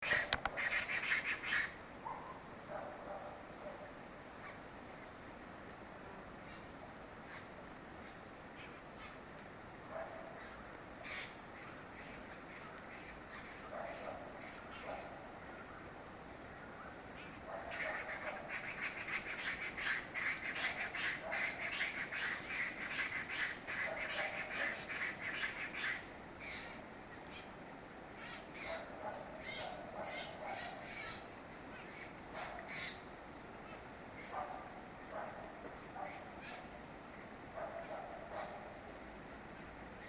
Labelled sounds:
Band-backed Wren (Campylorhynchus zonatus)
- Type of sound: call
- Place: Parque Nacional La Tigra, Roasario, Francisco Morazan, Honduras
- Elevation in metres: 1684
- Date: 2010-09-10 6:07
- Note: calls from 2-3 birds